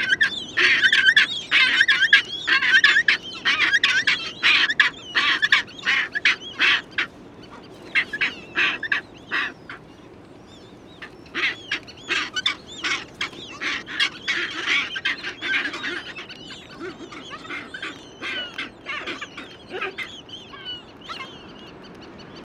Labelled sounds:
Chinstrap Penguin (Pygoscelis antarcticus)
- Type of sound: call